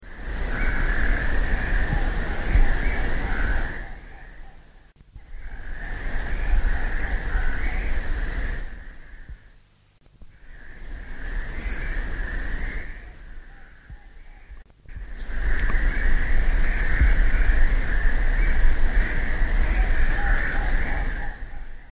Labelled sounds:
Grey Cuckooshrike (Ceblepyris caesius)
- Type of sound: call
- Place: Ndundulu, Udzungwa Mts, Iringa Region, Tanzania
- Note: Weak recording. Call notes, four single series one call note in each